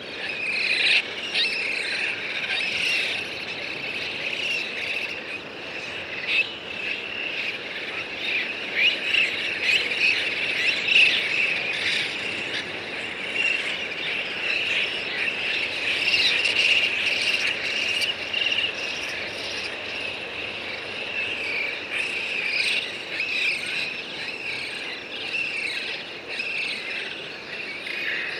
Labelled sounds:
Cassin's Auklet (Ptychoramphus aleuticus)
- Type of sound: song